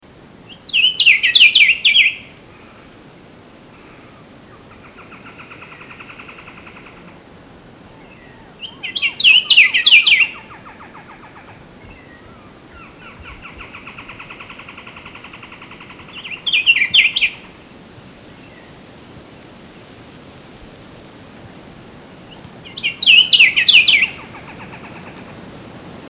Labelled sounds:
Rose-throated Tanager (Piranga roseogularis)
- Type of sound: song
- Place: Vigía Chico Road, Quintana Roo, Mexico
- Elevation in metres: 35
- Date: 2006-05-04 8:35
- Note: female plumage-type